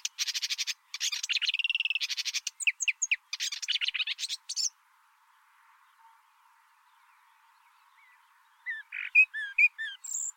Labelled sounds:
Marsh Warbler (Acrocephalus palustris)
- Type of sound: song